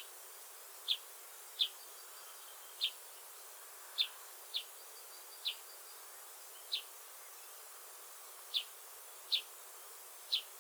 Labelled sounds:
Eurasian Tree Sparrow (Passer montanus)